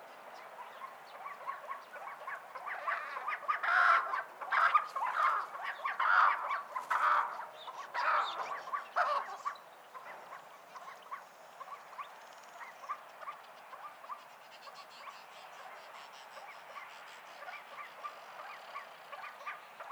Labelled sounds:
Cape Spurfowl (Pternistis capensis)